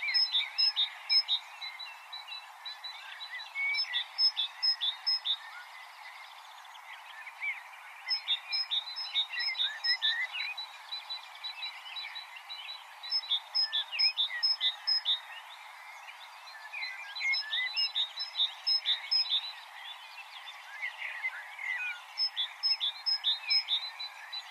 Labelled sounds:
Great Tit (Parus major)
- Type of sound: song